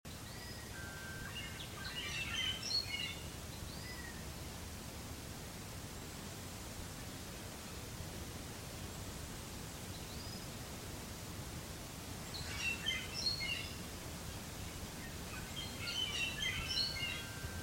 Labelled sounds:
Golden-tufted Mountain Grackle (Macroagelaius imthurni)
- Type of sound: song
- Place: La Escalera, Sierra de Lema, Bolívar, Venezuela
- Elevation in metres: 1150
- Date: 1984-04-11
- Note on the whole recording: Flock foraging in tree tops